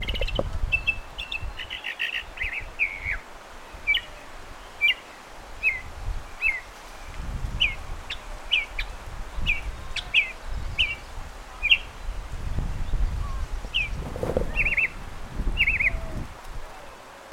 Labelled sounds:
Northern Mockingbird (Mimus polyglottos)
- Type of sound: song
- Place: Fort Mason Community Garden, San Francisco, United States
- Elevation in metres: 20
- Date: 2023-04-14 12:00
- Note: Recorded with my ZOOM H5 Handy Recorder and High Pass Filter applied with Audacity. Singing from a bush next to me